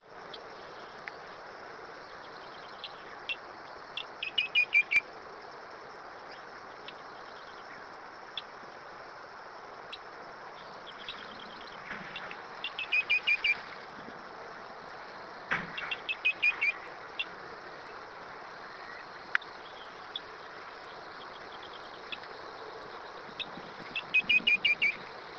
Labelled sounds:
Grey-breasted Crake (Laterallus exilis)
- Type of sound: call
- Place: Joinville, Santa Catarina, Brazil
- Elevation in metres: 10
- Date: 2010-10-11 11:30